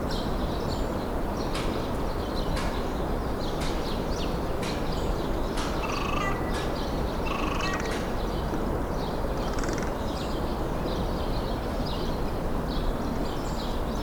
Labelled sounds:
Hooded Crow (Corvus cornix)